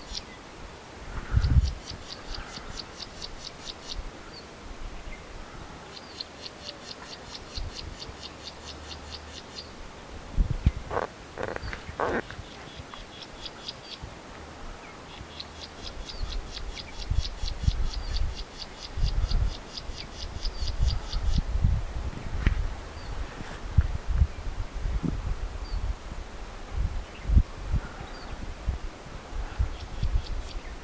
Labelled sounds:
Karoo Prinia (Prinia maculosa)
- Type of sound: call